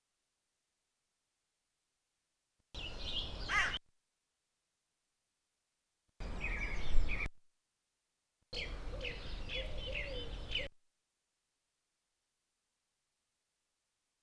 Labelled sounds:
Carrion Crow (Corvus corone)